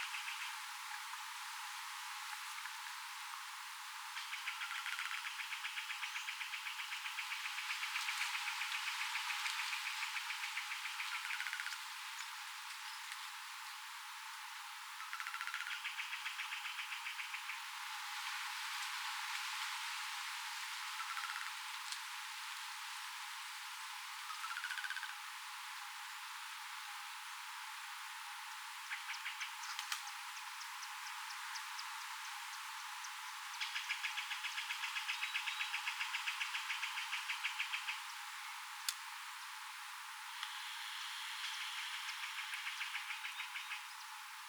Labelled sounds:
Ringed Kingfisher (Megaceryle torquata)
- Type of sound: call